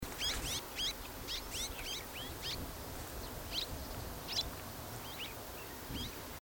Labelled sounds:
Red-rumped Swallow (Cecropis daurica)
- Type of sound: call, flight call
- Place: Shahe Reservoir, Beijing, China
- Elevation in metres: 40
- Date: 2022-05-04 11:00